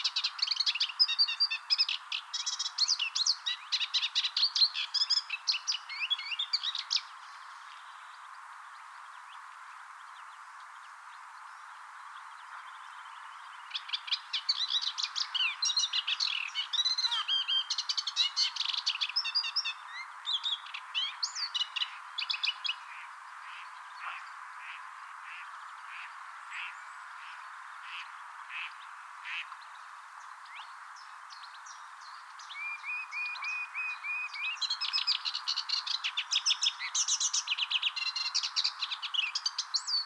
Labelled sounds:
Moustached Warbler (Acrocephalus melanopogon)
- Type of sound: song